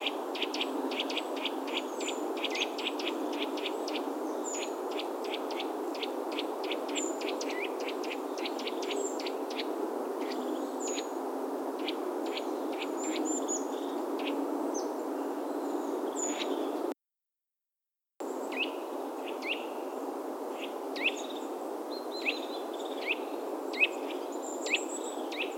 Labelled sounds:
Eurasian Nuthatch (Sitta europaea)
- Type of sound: alarm call, song
- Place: Siebentischwald, Augsburg, Bavarian Swabia, Bavaria, Germany
- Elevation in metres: 500
- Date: 2014-08-25 08:30